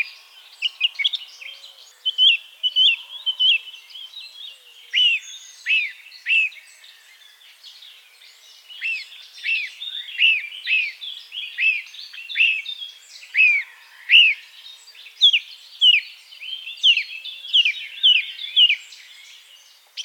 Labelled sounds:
Song Thrush (Turdus philomelos)
- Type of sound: song